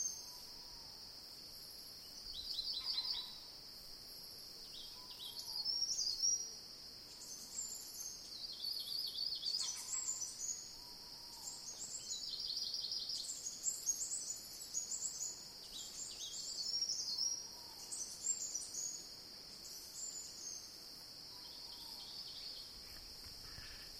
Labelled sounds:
Numfor Leaf Warbler (Phylloscopus maforensis)
- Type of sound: song